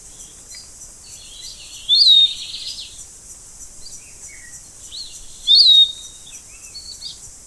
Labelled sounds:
Piratic Flycatcher (Legatus leucophaius)
- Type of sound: song
- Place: Setor Samambaia, mata seca, perto da UFG-Agronomia, Goiânia-Goiás, Brazil
- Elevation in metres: 750
- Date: 2022-02-15 8:31